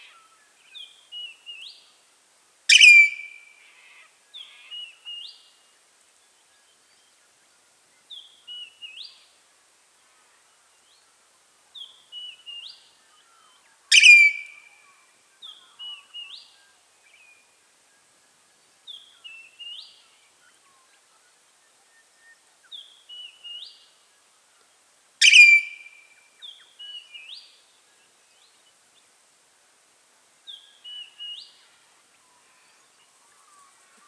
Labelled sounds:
Grey Currawong (Strepera versicolor)
- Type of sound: call
- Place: Serviceton, West Wimmera Shire, Victoria, Australia
- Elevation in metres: 120
- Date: 2022-10-17 10:00